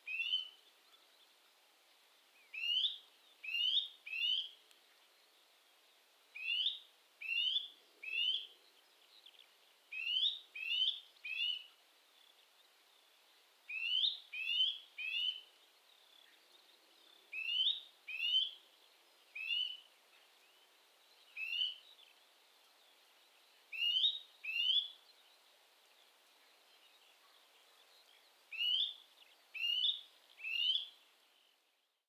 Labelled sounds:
Eurasian Nuthatch (Sitta europaea)